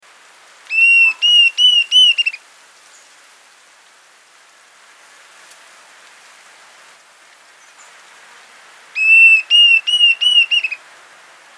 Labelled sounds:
Diederik Cuckoo (Chrysococcyx caprius)
- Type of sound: song
- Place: PDs Patch, W of Arusha, Arusha Region, Tanzania
- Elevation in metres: 1400
- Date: 2017-11-14 10:52